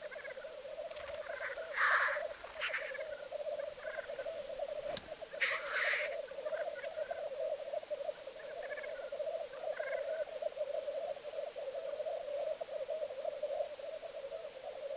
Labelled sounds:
Black Grouse (Lyrurus tetrix)
- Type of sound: lekking